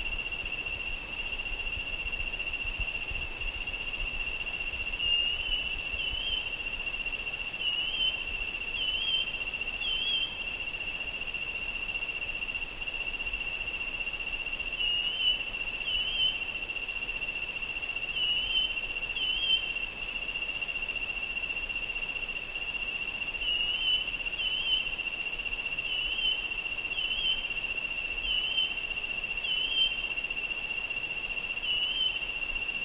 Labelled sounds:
Speckled Mourner (Laniocera rufescens)
- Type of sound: song